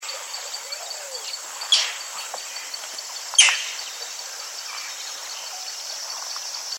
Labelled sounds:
Striated Heron (Butorides striata)
- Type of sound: call
- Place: Sacha Lodge, Sucumbios, Ecuador
- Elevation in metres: 250
- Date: 2010-01-22 06:30
- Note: Natural vocalizations from a distant bird flying across the cocha